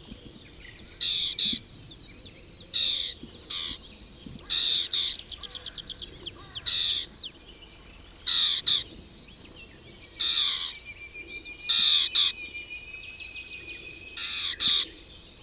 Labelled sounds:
Dartford Warbler (Curruca undata)
- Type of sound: call